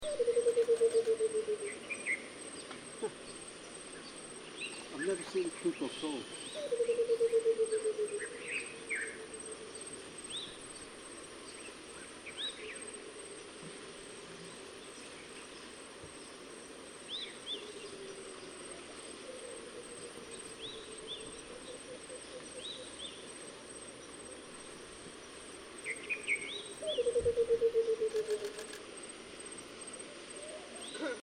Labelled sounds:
White-browed Coucal (Centropus superciliosus)
- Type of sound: song
- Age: adult
- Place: رجال المع, Ragal Almaa, Aseer Province, Saudi Arabia
- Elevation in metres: 950
- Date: 2022-08-21 15:30